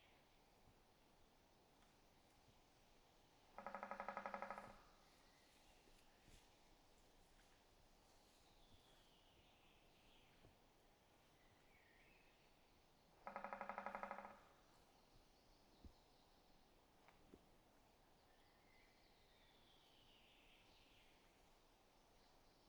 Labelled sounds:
Eurasian Three-toed Woodpecker (Picoides tridactylus)
- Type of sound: drumming